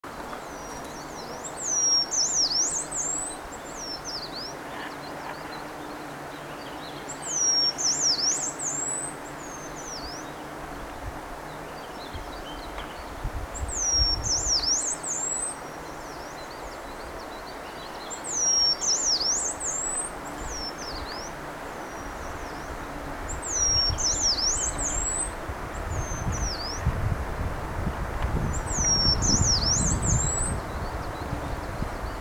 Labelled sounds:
Yellow-browed Warbler (Phylloscopus inornatus)
- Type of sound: duet
- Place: Momskiy Natsional'nyy Ulus, Sakha Republic, Russian Federation
- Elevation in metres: 420
- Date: 2021-06-18 09:30